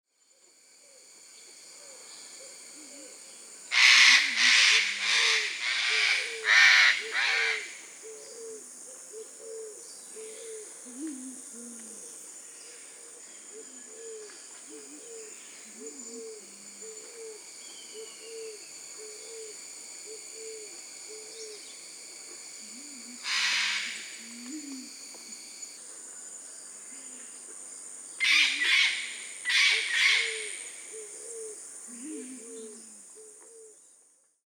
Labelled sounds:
Eclectus Parrot (Eclectus roratus)
- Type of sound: call
- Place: Waigeo, Raja Ampat Islands, West Papua, Indonesia
- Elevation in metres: 750
- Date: 2014-12-28 08:12